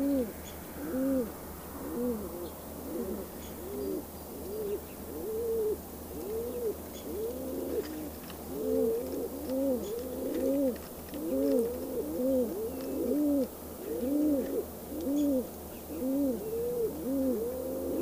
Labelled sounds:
Rock Dove (Columba livia)